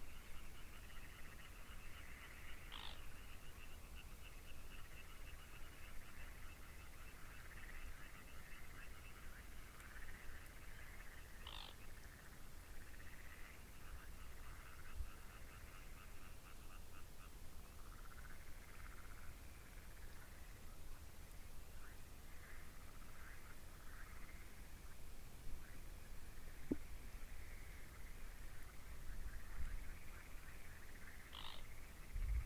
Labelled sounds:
Baillon's Crake (Zapornia pusilla)
- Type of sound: call